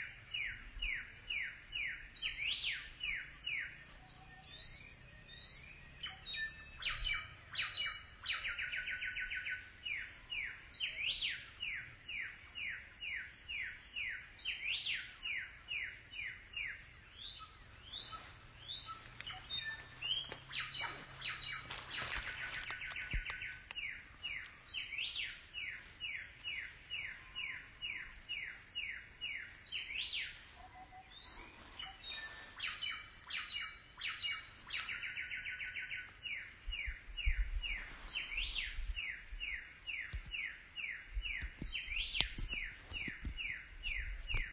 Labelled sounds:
Bare-throated Whistler (Pachycephala nudigula)
- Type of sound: song